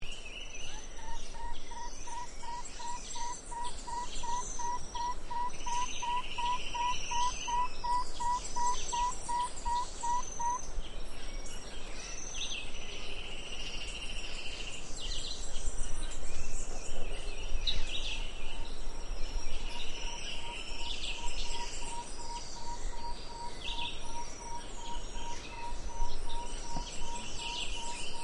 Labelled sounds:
Spotted Bamboowren (Psilorhamphus guttatus)
- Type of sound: song
- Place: Fazenda Angelim, Ubatuba, SP, Brazil
- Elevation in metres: 30
- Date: 2011-12-01 08:37
- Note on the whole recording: Song bout. Bird was about 3m overhead in low-hanging vines and vegetation in lowland Atlantic forest